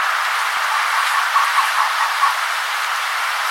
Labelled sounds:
Elegant Trogon (Trogon elegans)
- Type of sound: song
- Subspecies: canescens
- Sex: male
- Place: South Fork of Cave Creek Canyon, Chiricahua Mountains, Cochise County, Arizona, United States
- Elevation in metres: 1600
- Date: 2015-04-23 13:30
- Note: Amplification, low and high pass filters used in Audacity. Same individual as XC282627 and XC282629